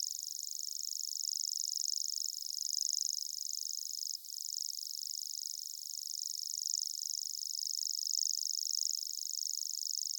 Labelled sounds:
Common Grasshopper Warbler (Locustella naevia)
- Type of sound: song